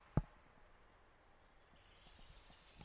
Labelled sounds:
Common Firecrest (Regulus ignicapilla)
- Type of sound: call
- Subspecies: ignicapilla
- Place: Havsörnsskogen, Svartö, Kalmar, Kalmar län, Sweden
- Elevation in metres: 10
- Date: 2019-03-26 17:00